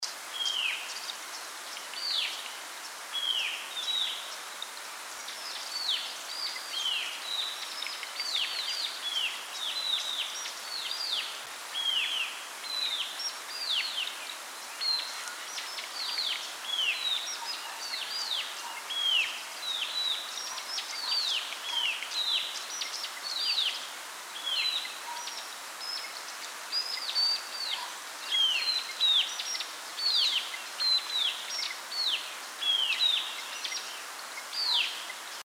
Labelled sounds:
White-capped Tanager (Sericossypha albocristata)
- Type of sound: Song
- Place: Finca La Carbonera (canon del rio Toche), Tolima, Colombia
- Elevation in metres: 2900
- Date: 1998-11-06